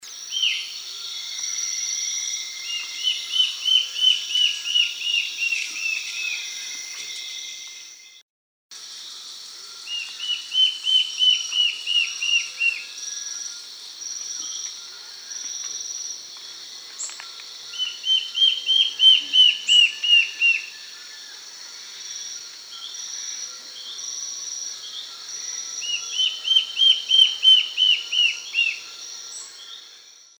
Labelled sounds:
Black-faced Antbird (Myrmoborus myotherinus)
- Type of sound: call, song
- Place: Reserva Extrativista Alto Juruá. Pedra Pintada, Brazil
- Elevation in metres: 230
- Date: 1999-09-13 07:20
- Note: Várzea forest. One natural call and song, then song after playback